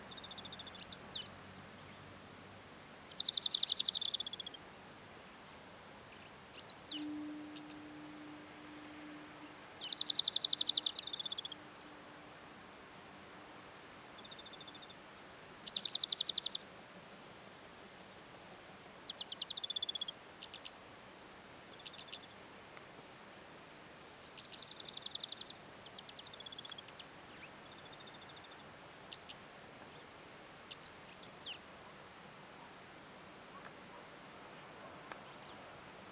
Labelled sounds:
Karoo Lark (Calendulauda albescens)
- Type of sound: call
- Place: West Coast Peninsula, West Coast DC, Western Cape, South Africa
- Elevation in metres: 20
- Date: 2018-05-05 08:30
- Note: Two birds calling, one slightly further away than the other, in fairly open strandveld